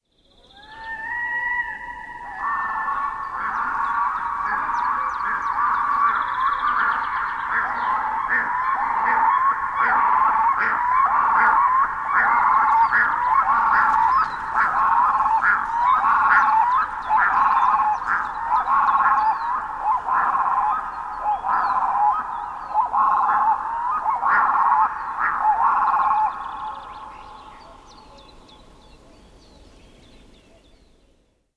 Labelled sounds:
Red-throated Loon (Gavia stellata)
- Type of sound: song
- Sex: male
- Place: Surkee, Jyväskylä, Central Finland, Finland
- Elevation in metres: 140
- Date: 2009-05-19 07:00